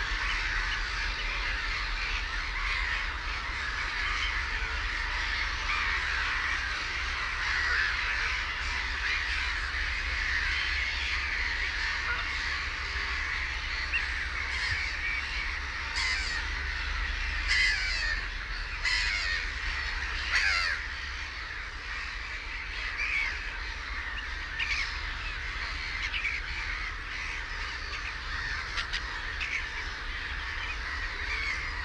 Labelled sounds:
Black-headed Gull (Chroicocephalus ridibundus)